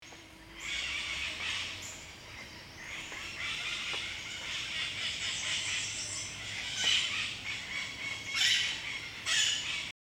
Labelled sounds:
Scarlet-fronted Parakeet (Psittacara wagleri)
- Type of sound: call, flight call
- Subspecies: transilis
- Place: Cerro Negro, Caripe, Monagas, Venezuela
- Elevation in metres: 1300
- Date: 2014-08-14 09:00
- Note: a couple of birds feeding on small fruits in the coffee plantation at Cerro Negro